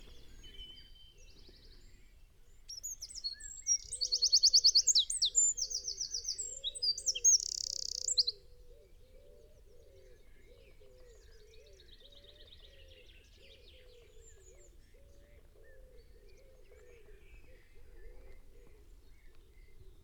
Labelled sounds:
Eurasian Wren (Troglodytes troglodytes)
- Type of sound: call, song
- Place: Ryedale District (near West Lutton), North Yorkshire, England, United Kingdom
- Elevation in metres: 100
- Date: 2016-04-03 06:43